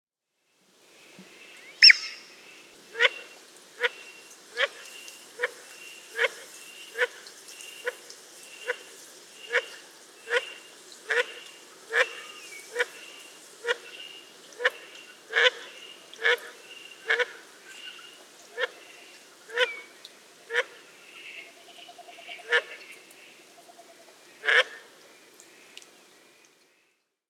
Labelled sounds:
Grey Teal (Anas gracilis)
- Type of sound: call
- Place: Congelin Dam, Dryandra Woodland, Western Australia, Australia
- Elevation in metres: 280
- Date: 2017-07-25 07:30
- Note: Single whistle followed by 'quack' type calls